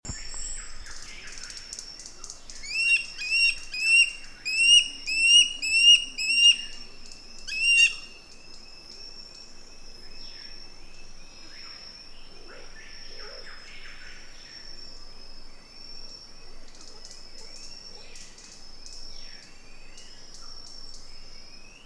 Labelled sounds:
Variable Goshawk (Accipiter hiogaster)
- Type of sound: call
- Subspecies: bougainvillei
- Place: Mt Austen, Guadalcanal, Solomon Islands
- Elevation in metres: 300
- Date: 2015-09-20 07:06
- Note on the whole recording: Response to playback of its own call - XC289416